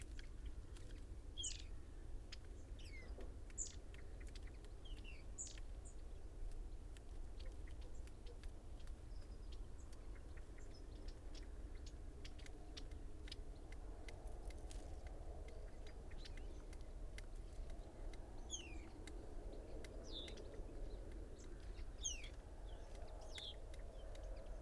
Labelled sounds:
Long-tailed Tit (Aegithalos caudatus)
- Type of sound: call
- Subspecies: rosaceus
- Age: adult
- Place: Ryedale District (near Helperthorpe), North Yorkshire, England, United Kingdom
- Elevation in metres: 80
- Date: 2020-09-21 06:54
- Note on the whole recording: Long-tailed tit calls ... dpa 4060s in parabolic to MixPre3 ... not edited ... background noise